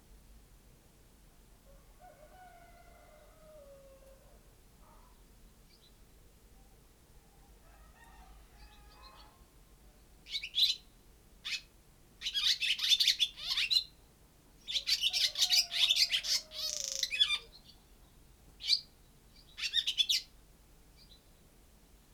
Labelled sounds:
Barn Swallow (Hirundo rustica)
- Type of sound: song